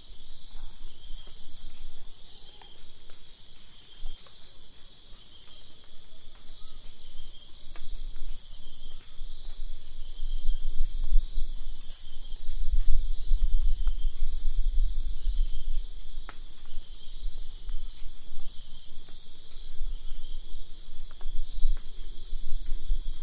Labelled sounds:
Tropical Kingbird (Tyrannus melancholicus)
- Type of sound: song